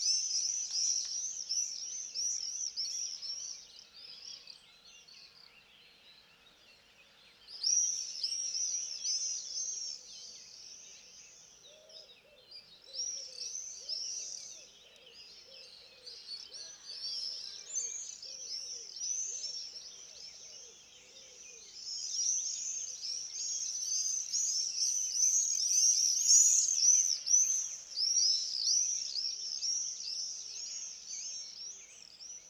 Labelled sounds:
Common Swift (Apus apus)
- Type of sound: flight call